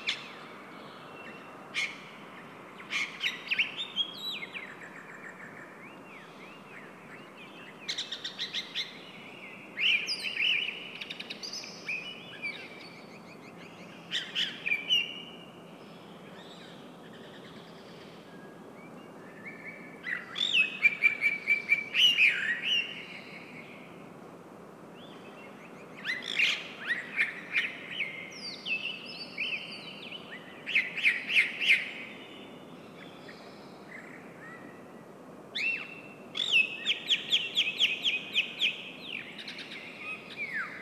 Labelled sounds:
Chinese Blackbird (Turdus mandarinus)